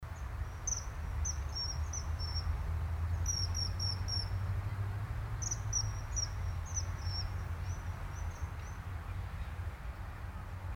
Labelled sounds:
Common Kingfisher (Alcedo atthis)
- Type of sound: call
- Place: Córdoba, Córdoba, Andalucía, Spain
- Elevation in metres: 100
- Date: 2017-12-30
- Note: Audio grabado en dormidero urbano, en el Río Guadalquivir, a su paso por la ciudad de Córdoba